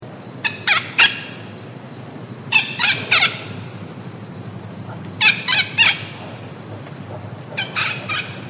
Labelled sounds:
Chestnut-fronted Macaw (Ara severus)
- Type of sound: flight call
- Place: Hotel El Puente, Villa Tunari, Cochabamba, Bolivia
- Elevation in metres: 350
- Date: 1998-05-26 7:52
- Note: A pair. LNS #101700